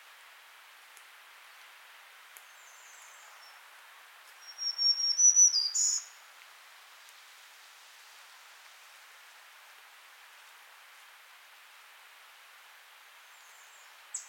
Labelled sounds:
Black-throated Green Warbler (Setophaga virens)
- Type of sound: song